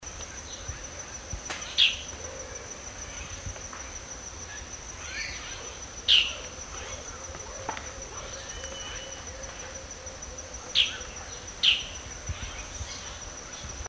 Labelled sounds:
Long-tailed Triller (Lalage leucopyga)
- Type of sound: call
- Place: lower Baranaigasi Ridge, Makira, Solomon Islands
- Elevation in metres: 350
- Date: 2006-12-08 10:10
- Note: Not seen. Tape ref. A 349-355